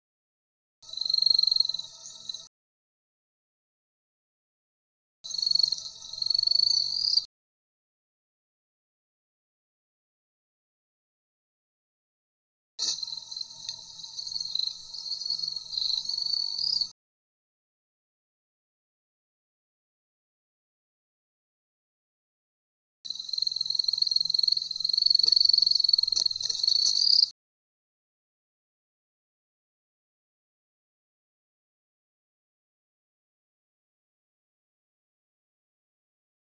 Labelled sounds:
Slender-billed Inezia (Inezia tenuirostris)
- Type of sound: song